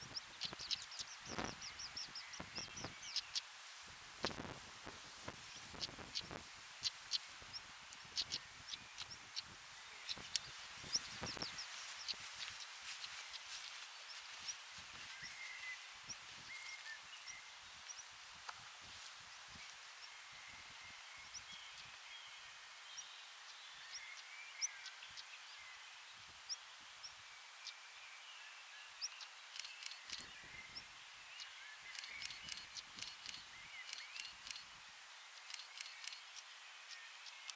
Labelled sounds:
European Stonechat (Saxicola rubicola)
- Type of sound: call